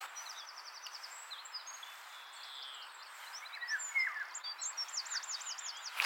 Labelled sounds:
Eurasian Golden Oriole (Oriolus oriolus)
- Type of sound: flight call
- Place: Sidestrand, Norfolk, England, United Kingdom
- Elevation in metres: 40
- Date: 2021-05-09 07:30
- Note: Noise reduction and High pass filter used due to wind noise. bird flew low on vis mig along coastline